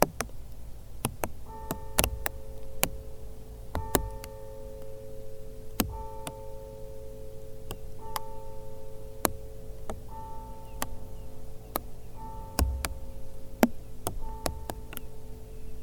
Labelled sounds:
Ruddy Turnstone (Arenaria interpres)
- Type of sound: call, flight call, nocturnal flight call
- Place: Flamborough, East Riding of Yorkshire, United Kingdom
- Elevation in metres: 40
- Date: 2022-04-30 23:59